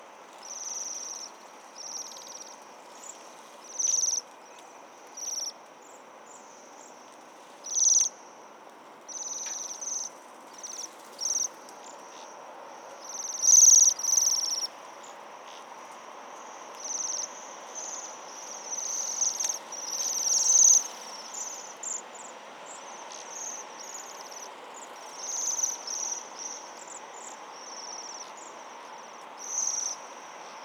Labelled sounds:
Bohemian Waxwing (Bombycilla garrulus)
- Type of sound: call
- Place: Umeå stad, Västerbottens län, Sweden
- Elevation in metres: 10
- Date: 2017-11-04 10:00